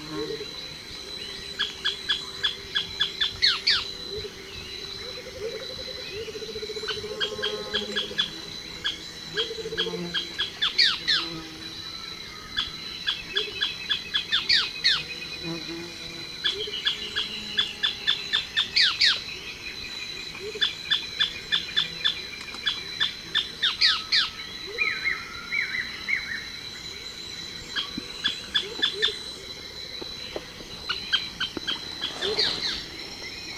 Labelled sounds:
Grey-capped Flycatcher (Myiozetetes granadensis)
- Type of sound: dawn song